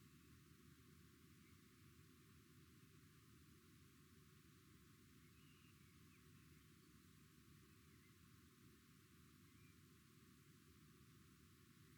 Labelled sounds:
Common Blackbird (Turdus merula)
- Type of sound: dawn song